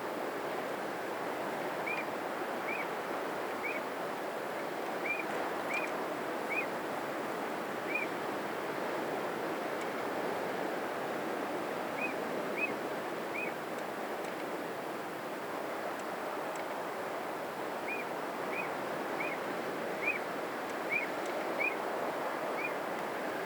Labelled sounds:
Common Ringed Plover (Charadrius hiaticula)
- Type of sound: call